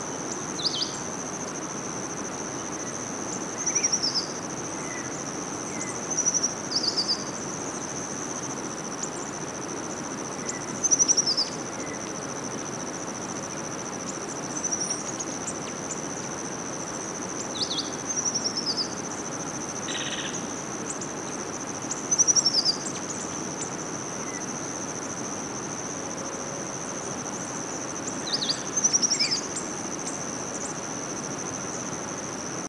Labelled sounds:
Red-hooded Tanager (Piranga rubriceps)
- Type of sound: song